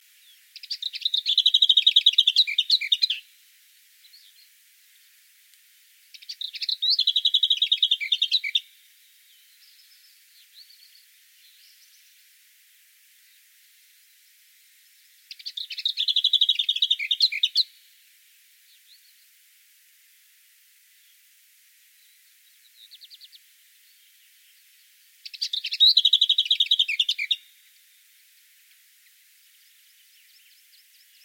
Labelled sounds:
Lesser Whitethroat (Curruca curruca)
- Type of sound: song
- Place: Habkern, Interlaken District, Canton of Bern, Switzerland
- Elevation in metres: 1800
- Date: 2015-06-08 09:00
- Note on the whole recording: same ind. as XC252911